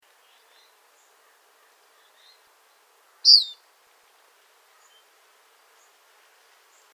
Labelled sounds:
White-winged Black Tyrant (Knipolegus aterrimus)
- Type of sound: call
- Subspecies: anthracinus
- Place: Abra Maruncunca, Puno, Peru
- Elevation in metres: 2050
- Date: 2009-11-09 15:00
- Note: call from a male bird